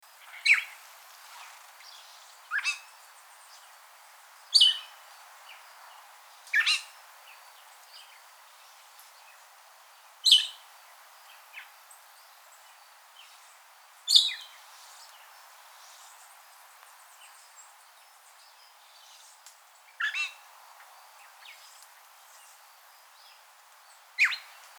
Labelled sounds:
Pearly-eyed Thrasher (Margarops fuscatus)
- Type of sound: song
- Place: Guana Island, Tortola, United Kingdom
- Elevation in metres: 20
- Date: 2013-10-15 09:37